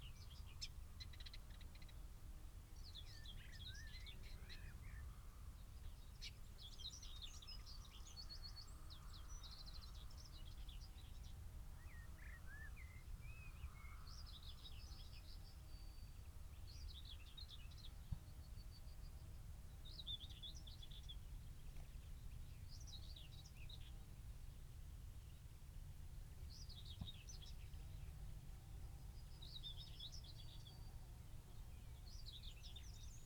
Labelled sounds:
Common Whitethroat (Curruca communis)
- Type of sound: song